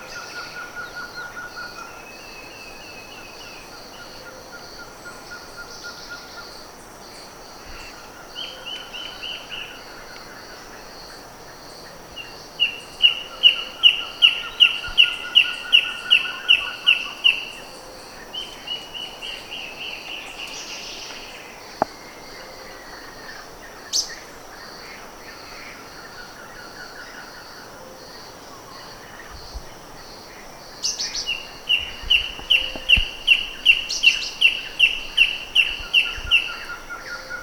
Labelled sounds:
Bamboo Antshrike (Cymbilaimus sanctaemariae)
- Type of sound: song